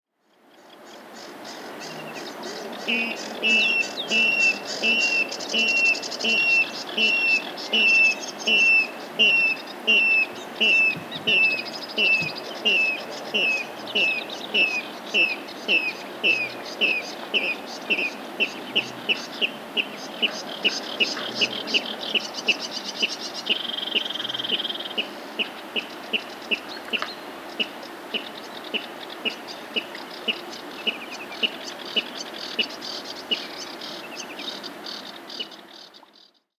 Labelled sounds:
Water Rail (Rallus aquaticus)
- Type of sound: call
- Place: Sala Municipality, Västmanland County, Sweden
- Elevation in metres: 60
- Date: 2022-06-05 00:00